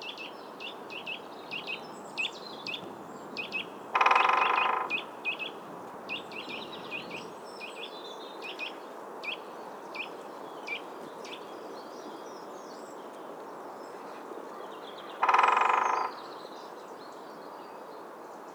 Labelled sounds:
Great Spotted Woodpecker (Dendrocopos major)
- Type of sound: drumming